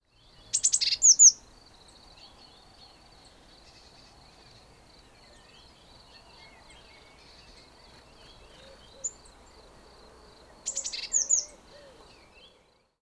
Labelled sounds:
Eurasian Blue Tit (Cyanistes caeruleus)
- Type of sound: call
- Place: Milhars, Tarn, Occitanie, France
- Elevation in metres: 380
- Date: 2017-04-08 19:40